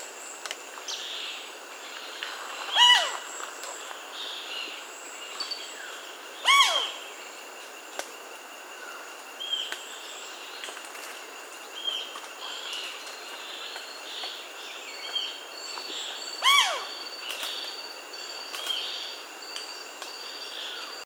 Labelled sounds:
Guianan Cock-of-the-rock (Rupicola rupicola)
- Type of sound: call